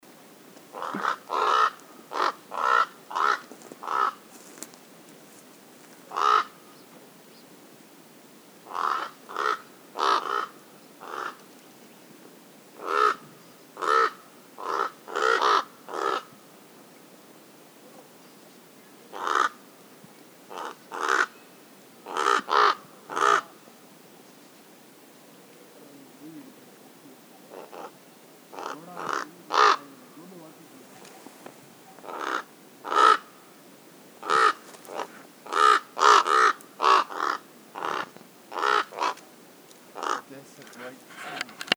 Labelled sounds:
Northern Raven (Corvus corax)
- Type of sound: call
- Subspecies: subcorax
- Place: Jamra, Desert National Park, nr Jaisalmer, Rajasthan, India
- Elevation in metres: 200
- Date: 2014-01-15 08:15
- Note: Two adults near a nest, same birds as on XC166335, XC166336. This is the very distinctive taxon subcorax, usually now known as "Punjab Raven"